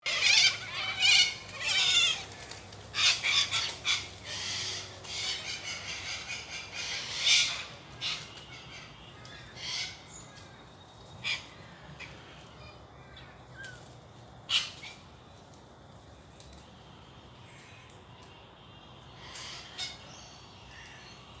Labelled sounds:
Little Corella (Cacatua sanguinea)
- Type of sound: begging call, call
- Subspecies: gymnopis
- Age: adult, juvenile
- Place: Berry, City of Shoalhaven, New South Wales, Australia
- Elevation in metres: 10
- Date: 2021-03-09 06:48
- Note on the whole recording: calls made from a few birds of a 200-strong flock perched in tall eucalypt; creaky whining call probably an immature begging